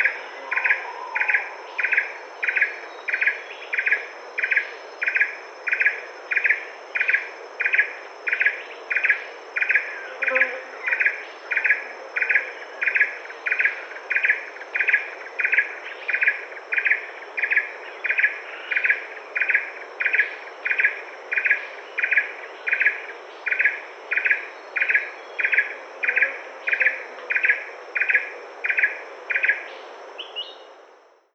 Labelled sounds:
Blue-eared Barbet (Psilopogon duvaucelii)
- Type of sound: song